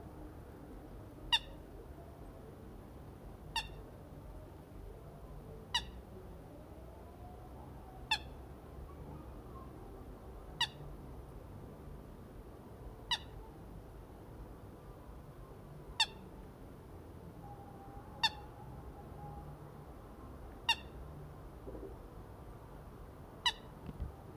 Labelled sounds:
Common Gallinule (Gallinula galeata)
- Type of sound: call
- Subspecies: garmani
- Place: Qosqo, Qosqo, Peru
- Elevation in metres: 3600
- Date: 2018-06-23 16:30